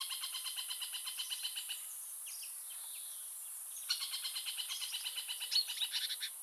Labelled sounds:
Middle Spotted Woodpecker (Dendrocoptes medius)
- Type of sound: call
- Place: Lesbos, North Aegean Region, Decentralized Administration of the Aegean, Greece
- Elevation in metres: 10
- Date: 2021-06-28 08:30